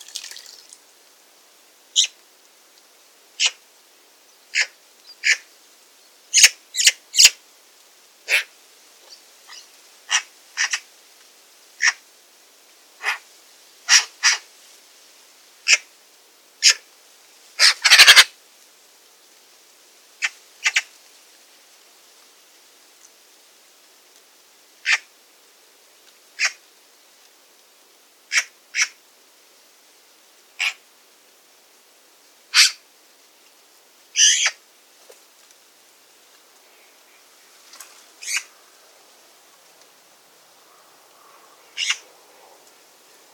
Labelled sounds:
Eurasian Magpie (Pica pica)
- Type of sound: call